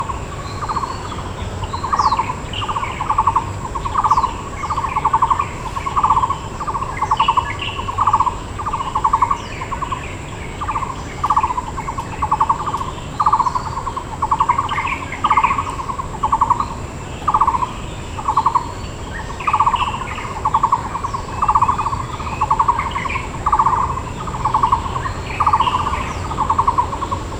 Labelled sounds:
Taiwan Barbet (Psilopogon nuchalis)
- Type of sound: song
- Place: Taipei Botanical Garden, Taipei City, Taiwan
- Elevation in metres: 10
- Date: 2015-04-03 06:30